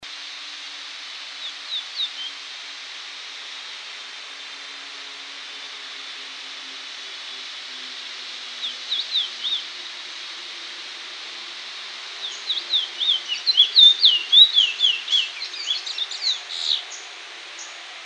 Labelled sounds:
Chestnut-bellied Seed Finch (Sporophila angolensis)
- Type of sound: song
- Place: Avispas, cerca de Villa Tunari, Chapare, Departamento de Cochabamba, Bolivia
- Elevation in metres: 380
- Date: 2000-02-19 08:50